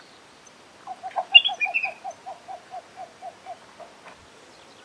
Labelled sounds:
Bare-faced Ibis (Phimosus infuscatus)
- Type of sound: alarm call
- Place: Santa Rita do Novo Destino, Goiás, Chácara Jayrson, Brazil
- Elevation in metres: 500
- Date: 2021-09-08 7:27